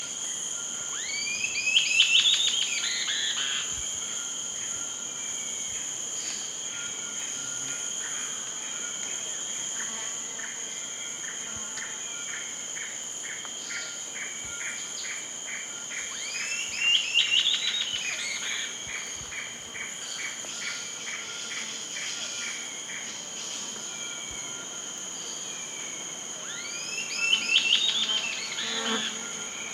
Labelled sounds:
Rufous-throated Antbird (Gymnopithys rufigula)
- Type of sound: song
- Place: Rio Grande area, Bolivar, Venezuela
- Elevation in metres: 100
- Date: 2002-07-23 08:00
- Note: ID certainty 100%. (Archiv. tape 151 side A track 28 seq. A)